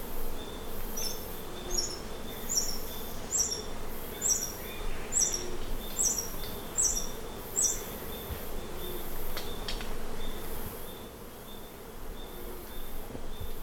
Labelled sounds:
Streak-necked Flycatcher (Mionectes striaticollis)